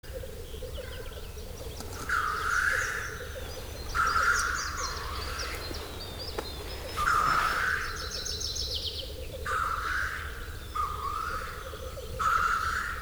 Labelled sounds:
Black Grouse (Lyrurus tetrix)
- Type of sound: song
- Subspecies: viridanus
- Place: Abzelilovskiy rayon, Respublika Bashkortostan, Russian Federation
- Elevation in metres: 500
- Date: 2016-05-06 03:00